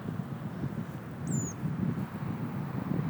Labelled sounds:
Red-throated Pipit (Anthus cervinus)
- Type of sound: call, flight call
- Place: Ferndale, Humboldt County, California, United States
- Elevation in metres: 0
- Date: 2017-09-27 13:30